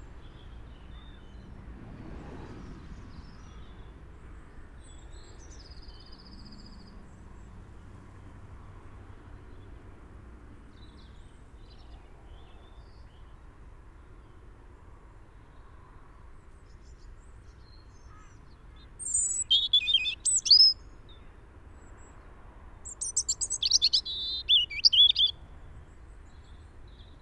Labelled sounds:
European Robin (Erithacus rubecula)
- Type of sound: song